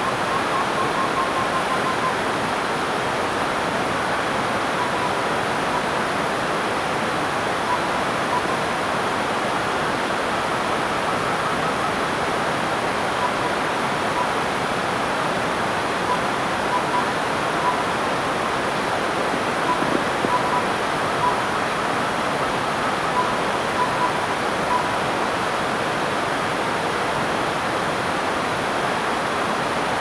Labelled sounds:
Collared Owlet (Taenioptynx brodiei)